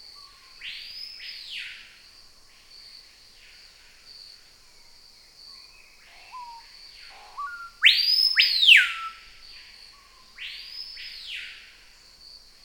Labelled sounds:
Screaming Piha (Lipaugus vociferans)
- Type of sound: song